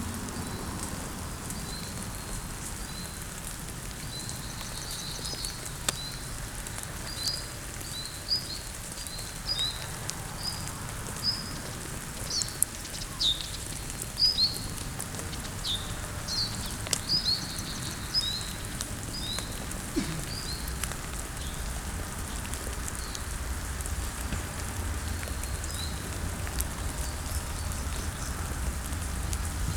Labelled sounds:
Eurasian Siskin (Spinus spinus)
- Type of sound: flight call
- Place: Kabansky District, Buryatiya Republits, Russian Federation
- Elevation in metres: 460
- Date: 2019-06-21 05:00